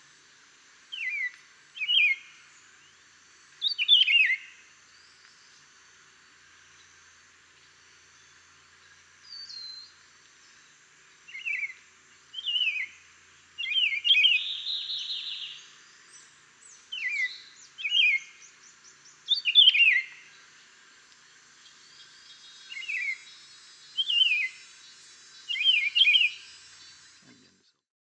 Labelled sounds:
Buff-throated Saltator (Saltator maximus)
- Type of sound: song